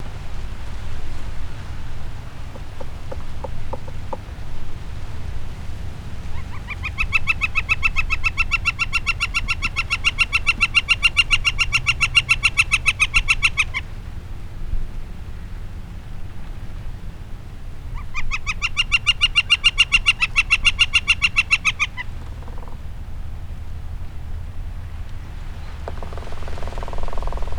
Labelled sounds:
Northern Flicker (Colaptes auratus)
- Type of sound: call, drumming
- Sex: male
- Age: adult
- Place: Merritt Island NWR, Black Point Drive, Brevard County, Florida, United States
- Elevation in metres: 0
- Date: 2023-01-29 10:30
- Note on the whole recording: Unmodified recording. Bird was near top of a palm tree snag, and there was a very round hole next to it. (Both the bird and the hole can be seen in photo on Flickr.) Temperature in 70s, sunny, slight breeze